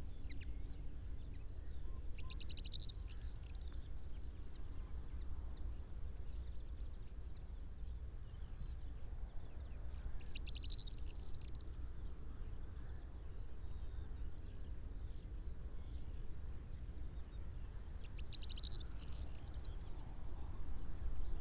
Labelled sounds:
Corn Bunting (Emberiza calandra)
- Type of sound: song